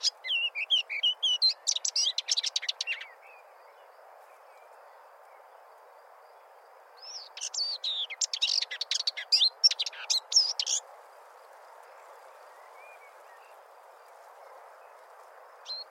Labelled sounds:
Western Subalpine Warbler (Curruca iberiae)
- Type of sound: song